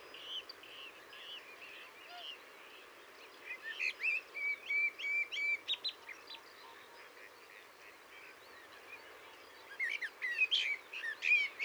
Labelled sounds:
Common Blackbird (Turdus merula)